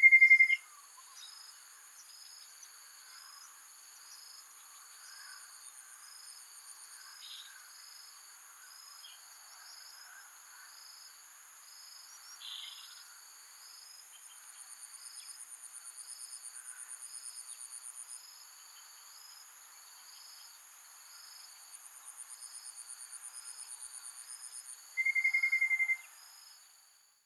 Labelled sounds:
Buff-chested Babbler (Cyanoderma ambiguum)